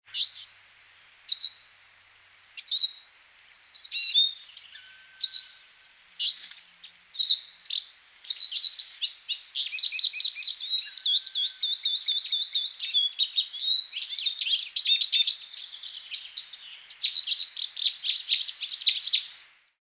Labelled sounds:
Eurasian Siskin (Spinus spinus)
- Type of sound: song
- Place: Trois-Ponts, Liège, Wallonie, Belgium
- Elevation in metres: 600
- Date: 2017-03-24 11:00
- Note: several individuals singing from trees, first call when stationary on top of trees, then performing sort of song flight, flying overhead and singing, then returning back to top of tree